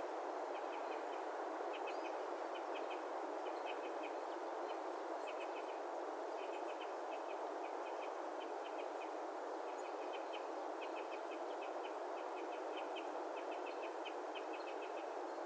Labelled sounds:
Red Crossbill (Loxia curvirostra)
- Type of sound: call